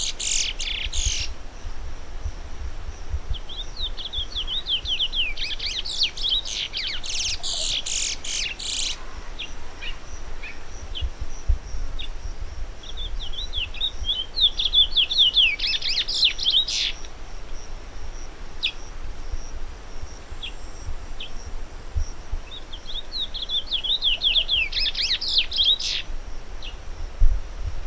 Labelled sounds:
Chestnut-bellied Seed Finch (Sporophila angolensis)